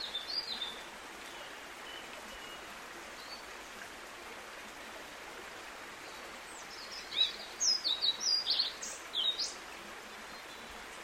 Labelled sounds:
European Pied Flycatcher (Ficedula hypoleuca)
- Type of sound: song